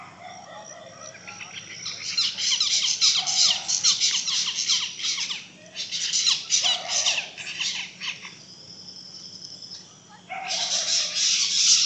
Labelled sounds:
Spotted Owlet (Athene brama)
- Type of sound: call
- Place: IIT Madras, Chennai, Tamil Nadu, India
- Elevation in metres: 10
- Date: 2016-08-12 23:25